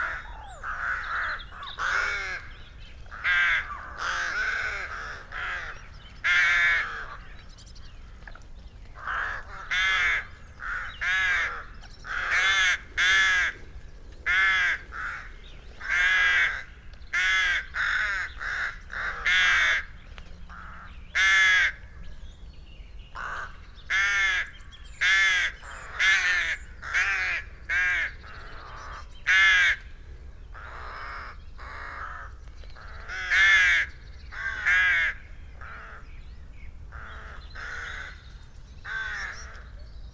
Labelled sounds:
Rook (Corvus frugilegus)